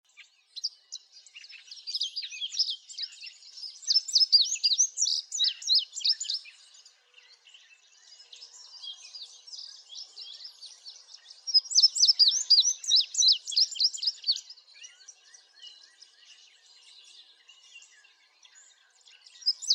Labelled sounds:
Indigo Bunting (Passerina cyanea)
- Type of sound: song
- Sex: male
- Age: adult
- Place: Prairie State Park, MO, United States
- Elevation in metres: 260
- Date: 2023-05-09 07:15